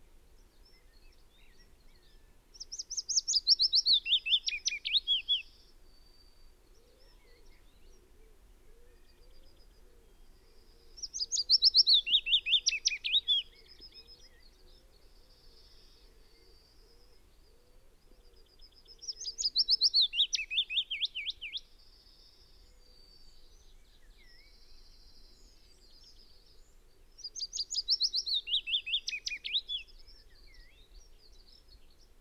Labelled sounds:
Willow Warbler (Phylloscopus trochilus)
- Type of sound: song